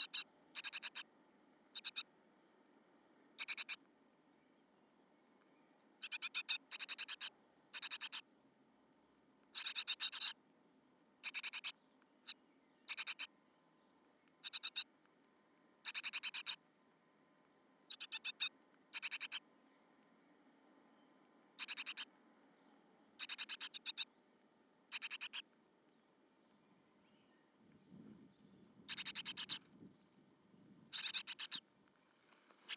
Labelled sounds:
Great Tit (Parus major)